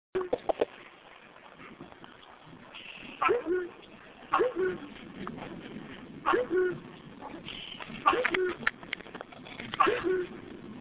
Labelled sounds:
Horned Screamer (Anhima cornuta)
- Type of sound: Song
- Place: Lagoa da Confusão, Tocantins State, Brazil
- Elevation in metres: 200
- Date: 2007-12-17 16:45